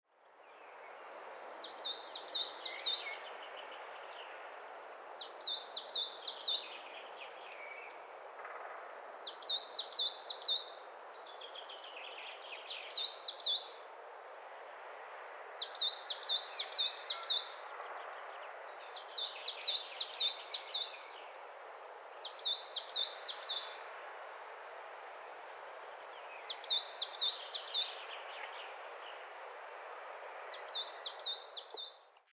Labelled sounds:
Coal Tit (Periparus ater)
- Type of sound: song
- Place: Gmina Chorzele (near Stara Wieś), przasnyski, mazowieckie, Poland
- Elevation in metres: 180
- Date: 2015-04-09 10:30